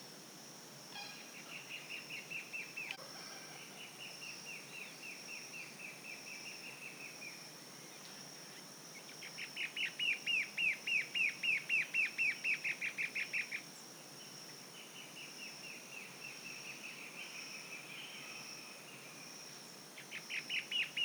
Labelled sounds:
Silvery-flanked Antwren (Myrmotherula luctuosa)